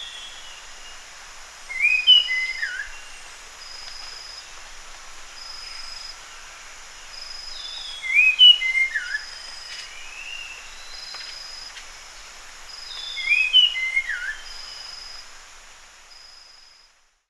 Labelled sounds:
White-necked Babbler (Stachyris leucotis)
- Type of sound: song